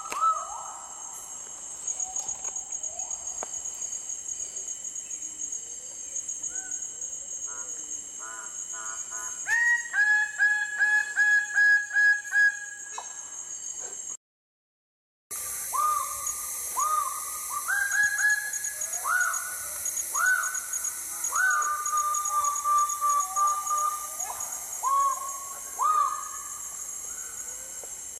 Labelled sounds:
Greater Bird-of-paradise (Paradisaea apoda)
- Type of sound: song